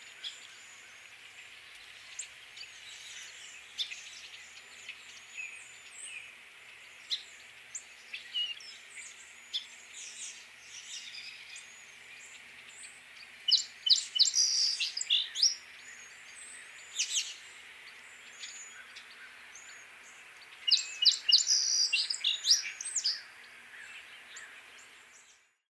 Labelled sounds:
Song Sparrow (Melospiza melodia)